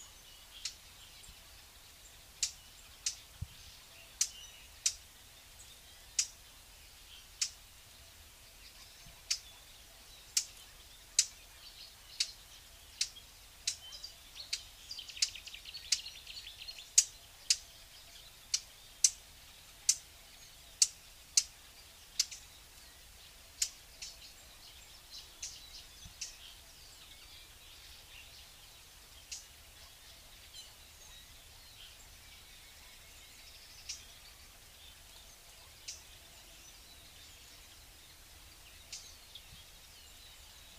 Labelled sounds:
Eurasian Blackcap (Sylvia atricapilla)
- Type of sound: call